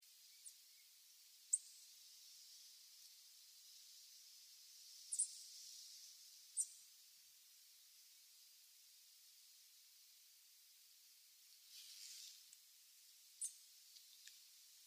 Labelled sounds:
Bananaquit (Coereba flaveola)
- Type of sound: call, song
- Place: Carapebus, Rio de Janeiro, Brazil
- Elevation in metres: 10
- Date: 2012-04-22 03:35